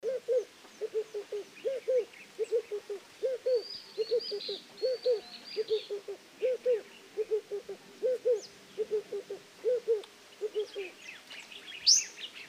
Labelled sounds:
Red-eyed Dove (Streptopelia semitorquata)
- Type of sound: call
- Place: Nature's Prime Island, Lake Bunyonyi, Kigezi District, Uganda
- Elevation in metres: 1965
- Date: 2010-06-30 18:32
- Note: probably same bird as 64966+64967xc; probably this location